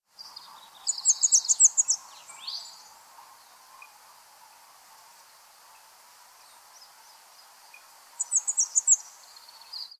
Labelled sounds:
Cinereous Conebill (Conirostrum cinereum)
- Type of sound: song
- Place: Cruz Conga area, Cajamarca, Peru
- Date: 2008-01-09 07:00
- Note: ID certainty 100%. (Archiv. tape 528 side A track 4 seq. A)